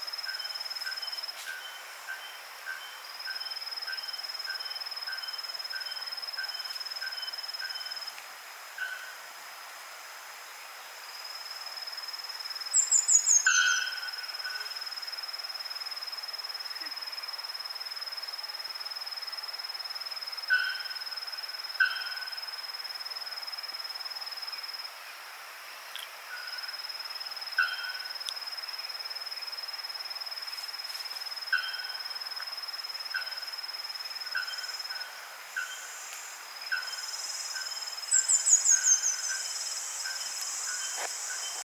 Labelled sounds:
Pin-tailed Manakin (Ilicura militaris)
- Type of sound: song